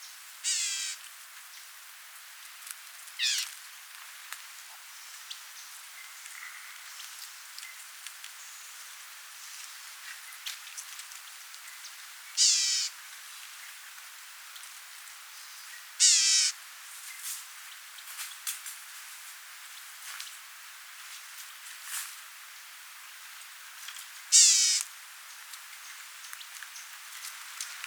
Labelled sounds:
White-lored Gnatcatcher (Polioptila albiloris)
- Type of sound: song